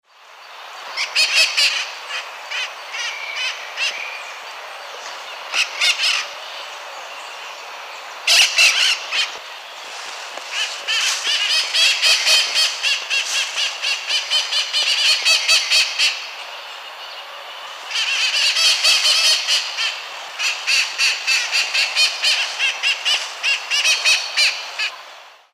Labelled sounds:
Mitred Parakeet (Psittacara mitratus)
- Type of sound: call
- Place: Parque Pereyra Iraola, La Plata, Buenos Aires, Argentina
- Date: 2002-05-25